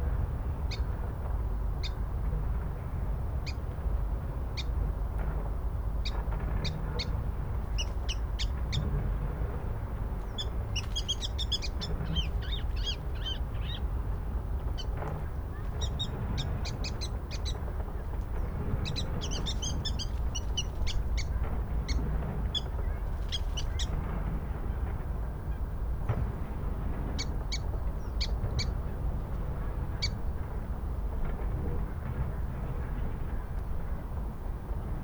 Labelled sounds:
Water Rail (Rallus aquaticus)
- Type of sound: call